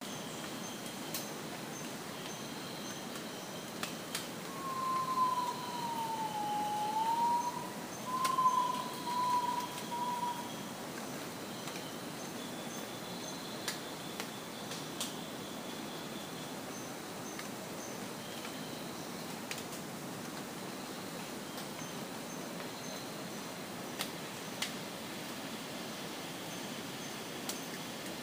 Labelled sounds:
Black Tinamou (Tinamus osgoodi)
- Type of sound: song
- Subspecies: hershkovitzi
- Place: Mirador de las Tangaras, Flanco Oriental Serrania de los Churumbelos-Piamonte Cauca, Colombia
- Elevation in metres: 850
- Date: 2017-02-01 14:00
- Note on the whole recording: Bosque primario del Piedemonte Amazonico, vocaliza dos veces con una diferencia de tiempo de un minuto 14 segundos entre las dos . el audio solamente fue amplificado